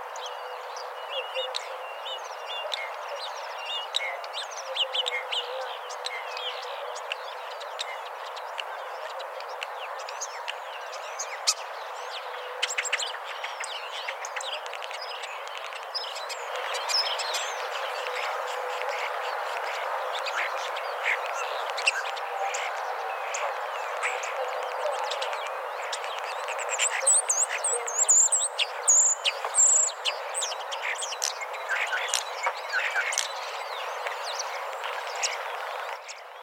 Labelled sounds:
Spotless Starling (Sturnus unicolor)
- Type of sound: song